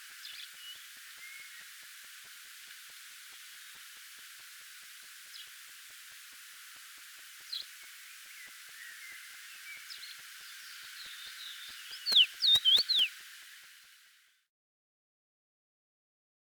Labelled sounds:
Common Rosefinch (Carpodacus erythrinus)
- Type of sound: song